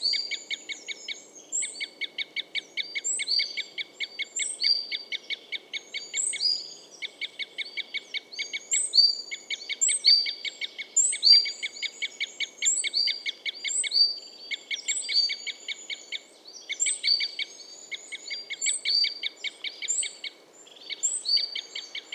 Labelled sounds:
Red Crossbill (Loxia curvirostra)